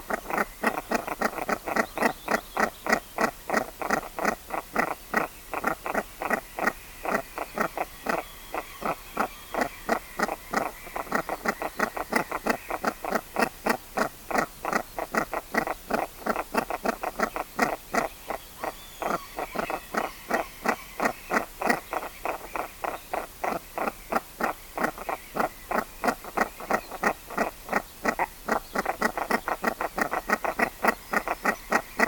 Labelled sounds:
Red-breasted Merganser (Mergus serrator)
- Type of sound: call